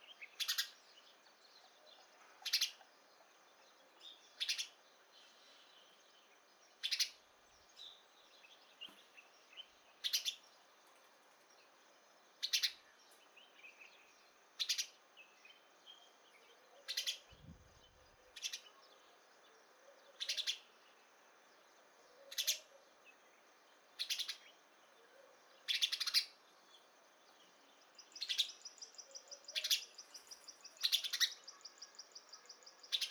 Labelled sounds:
House Sparrow (Passer domesticus)